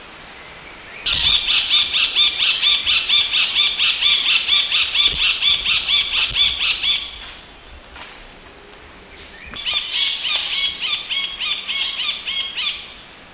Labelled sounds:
Layard's Parakeet (Psittacula calthrapae)
- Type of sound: song
- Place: Udawattakele, Kandy, Sri Lanka
- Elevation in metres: 600
- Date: 2014-12-12 07:30